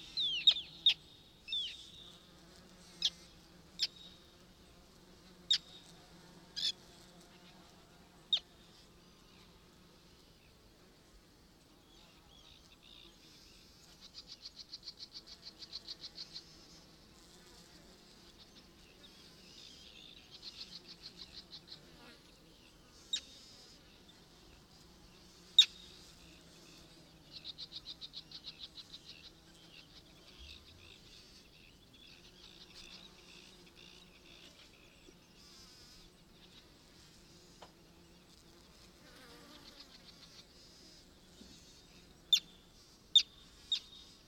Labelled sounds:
Arctic Tern (Sterna paradisaea)